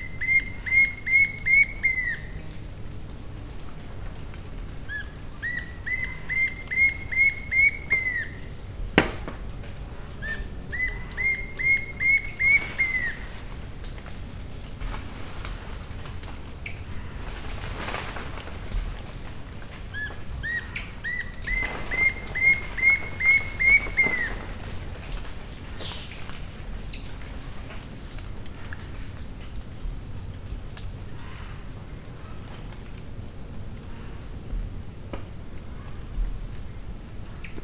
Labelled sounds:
Citron-bellied Attila (Attila citriniventris)
- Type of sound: song